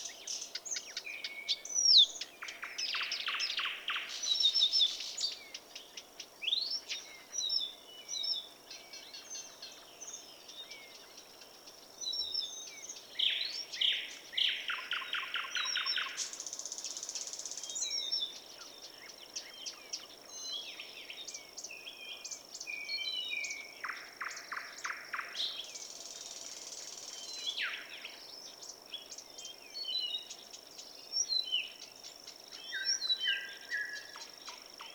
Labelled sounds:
Blyth's Reed Warbler (Acrocephalus dumetorum)